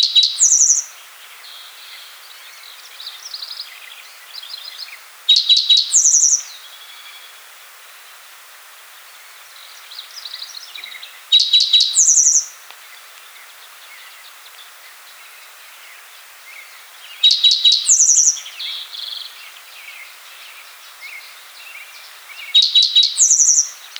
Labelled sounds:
Spotted Towhee (Pipilo maculatus)
- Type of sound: song